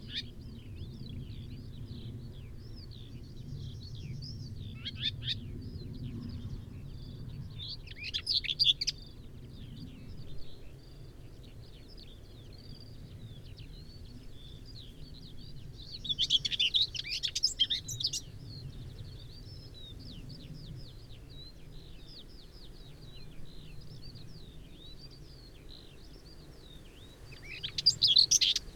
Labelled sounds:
Common Whitethroat (Curruca communis)
- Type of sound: call, song
- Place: Ryedale District (near Helperthorpe), North Yorkshire, England, United Kingdom
- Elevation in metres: 90
- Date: 2017-06-23 07:43